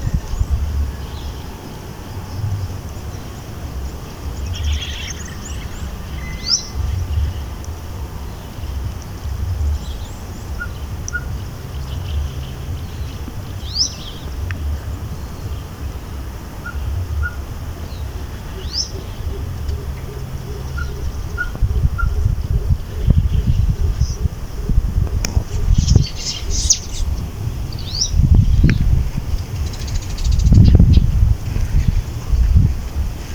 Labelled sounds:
Pygmy Sunbird (Hedydipna platura)